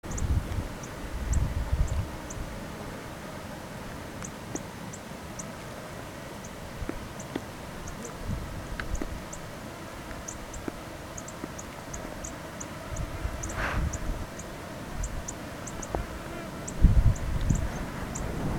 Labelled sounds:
Little Bunting (Emberiza pusilla)
- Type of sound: alarm call
- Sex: female
- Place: Momskiy Natsional'nyy Ulus, Sakha Republic, Russian Federation
- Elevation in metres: 1200
- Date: 2021-07-01 08:30